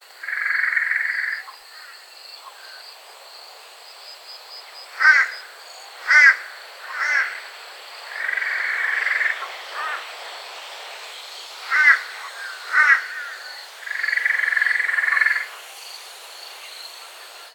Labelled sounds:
Torresian Crow (Corvus orru)
- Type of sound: call
- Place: Maleny, Sunshine Coast Regional, Queensland, Australia
- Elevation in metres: 420
- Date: 2017-01-07 06:30